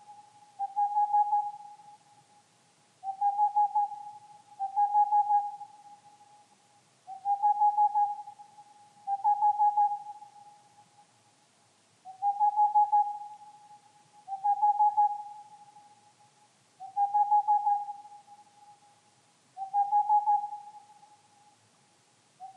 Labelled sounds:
Boreal Owl (Aegolius funereus)
- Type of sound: song